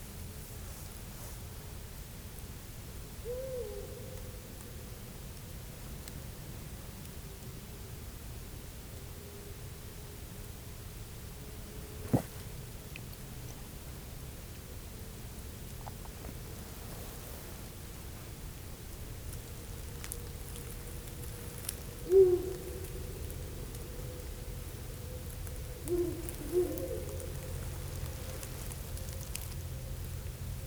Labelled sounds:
Ural Owl (Strix uralensis)
- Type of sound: song